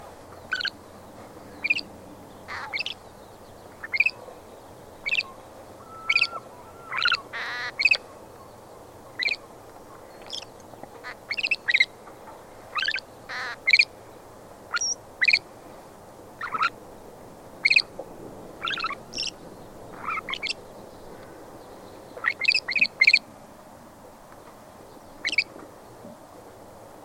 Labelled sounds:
Great Grey Shrike (Lanius excubitor)
- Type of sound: song
- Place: Mörkö, Södermanland, Sweden
- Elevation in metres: 0
- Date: 2016-03-25 12:00